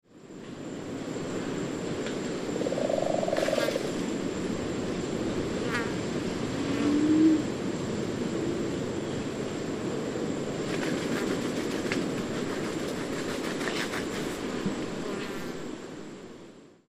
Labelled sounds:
Pacific Imperial Pigeon (Ducula pacifica)
- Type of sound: call, song
- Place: Tengatangi, Atiu, Cook Islands, New Zealand
- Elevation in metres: 20
- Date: 2012-07-30 14:47
- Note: Bird feeding in top Strata of a patch of secondary forest. First the weird trilling call, then the low hoot. Recording equipment: Telinga Pro 7 Stereo Dat Mic, Sound Devices 702